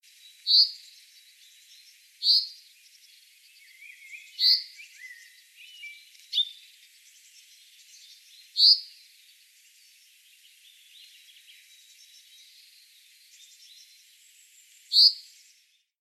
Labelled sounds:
Common Chaffinch (Fringilla coelebs)
- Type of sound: call
- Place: Ersa, Haute-Corse, Corse, France
- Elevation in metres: 340
- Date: 2015-05-12 18:30